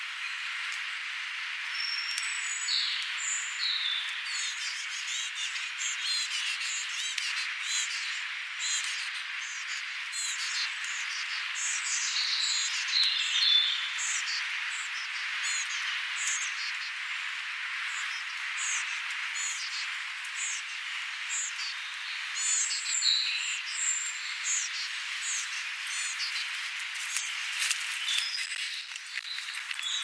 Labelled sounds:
Willow Tit (Poecile montanus)
- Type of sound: begging call
- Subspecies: rhenanus
- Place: Derendingen, Wasseramt, Solothurn, Switzerland
- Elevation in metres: 460
- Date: 2018-05-28 10:00
- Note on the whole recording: juveniles approx. 18 days old (others from the same brood already fledged)